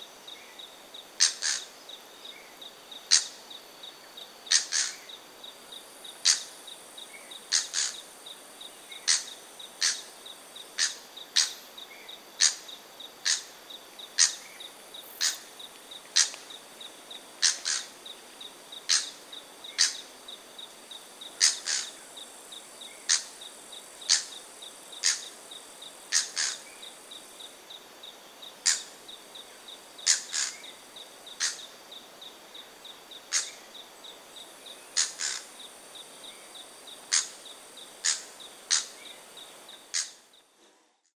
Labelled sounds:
White-headed Wren (Campylorhynchus albobrunneus)
- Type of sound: song